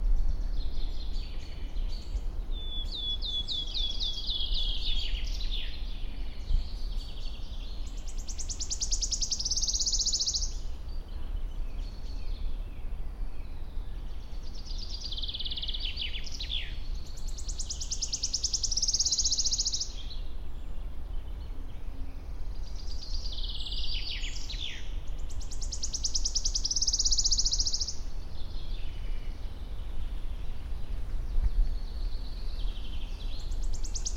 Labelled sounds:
Wood Warbler (Phylloscopus sibilatrix)
- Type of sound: song
- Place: Dwingeloo, Westerveld, Drenthe, Netherlands
- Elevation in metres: 20
- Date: 2016-06-21 09:30